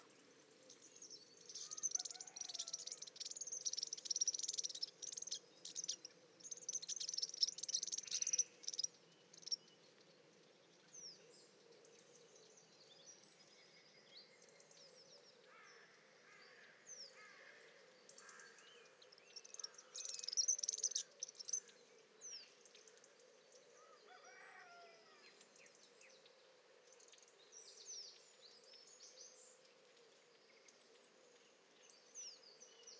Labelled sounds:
Common Grasshopper Warbler (Locustella naevia)
- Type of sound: subsong
- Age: juvenile
- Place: Gif-sur-Yvette, Essonne, Île-de-France, France
- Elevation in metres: 70
- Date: 2020-07-26 06:00